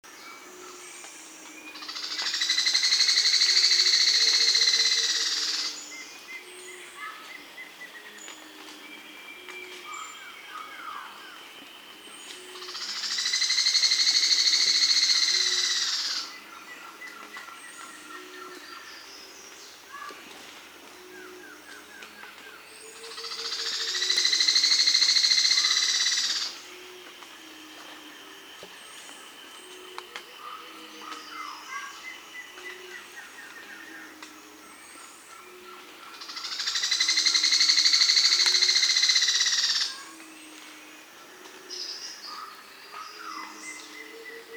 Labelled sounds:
Buff-browed Foliage-gleaner (Syndactyla rufosuperciliata)
- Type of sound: song
- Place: Intervales State Park. Residential area, Brazil
- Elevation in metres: 850
- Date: 2002-08-12 06:45
- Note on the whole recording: edge of secondary humid forest